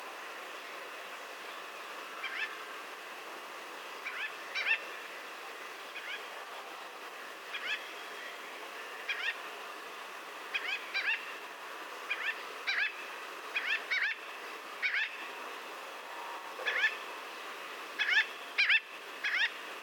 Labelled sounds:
Gull-billed Tern (Gelochelidon nilotica)
- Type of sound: nocturnal flight call
- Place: Plaça Vila VNG - Catalunya, Spain
- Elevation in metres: 20
- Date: 2021-05-21 02:29